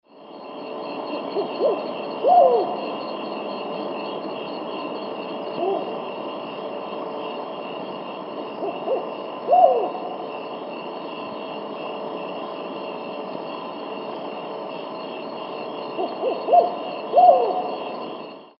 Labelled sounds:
Black-banded Owl (Strix huhula)
- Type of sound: song
- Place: Ka a guy Rorry, Caaguazu, Paraguay
- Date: 2002-11-27